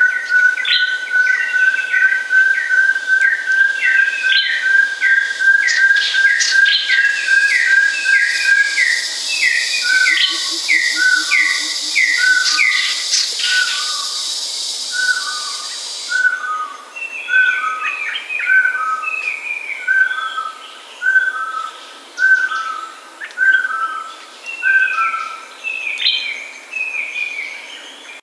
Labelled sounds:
Orange-necked Partridge (Arborophila davidi)